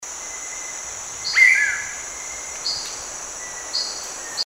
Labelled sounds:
Rufous Piha (Lipaugus unirufus)
- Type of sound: song
- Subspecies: unirufus
- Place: Las Esquinas Rainforest Lodge, Puntarenas, Costa Rica
- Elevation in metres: 150
- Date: 2012-07-04
- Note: This was the only bit song captured in about three minutes of recording. Bird was way up in the canopy